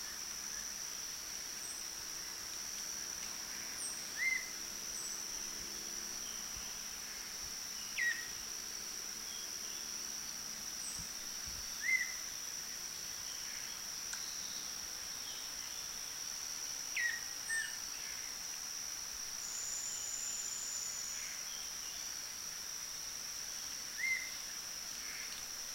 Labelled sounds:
Large-headed Flatbill (Ramphotrigon megacephalum)
- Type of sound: song